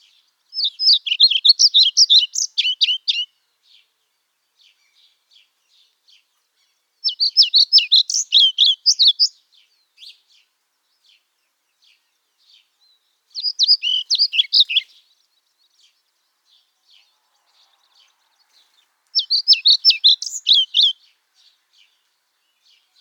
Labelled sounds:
European Pied Flycatcher (Ficedula hypoleuca)
- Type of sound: song